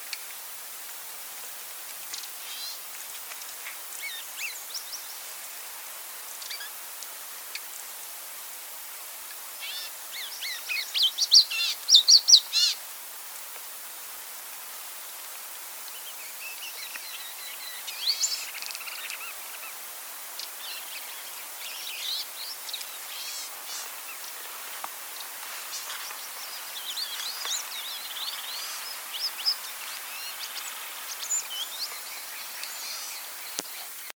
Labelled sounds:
Masked Gnatcatcher (Polioptila dumicola)
- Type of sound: call